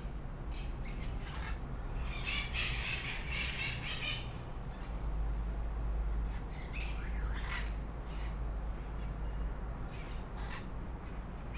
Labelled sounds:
Mitred Parakeet (Psittacara mitratus)